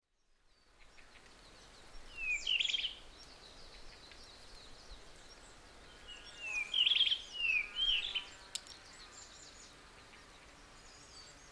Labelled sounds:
Chestnut-bellied Rock Thrush (Monticola rufiventris)
- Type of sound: song
- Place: Sindhupalchok (near Helambu), Bagmati, Central Region, Nepal
- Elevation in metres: 3500
- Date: 2012-04-10 09:00